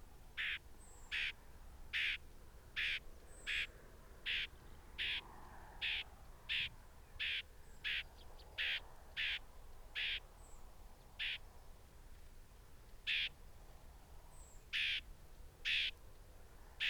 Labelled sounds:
Common Whitethroat (Curruca communis)
- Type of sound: call